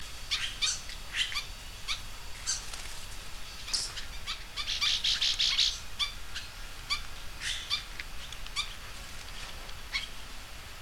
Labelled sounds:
Blue-naped Chlorophonia (Chlorophonia cyanea)
- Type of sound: call
- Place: Itatiaia National Park, Rio de Janeiro, Brazil
- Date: 2004-07-29 16:00
- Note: ID certainty 100%. (Archiv. tape 327 side A track 11 seq. D)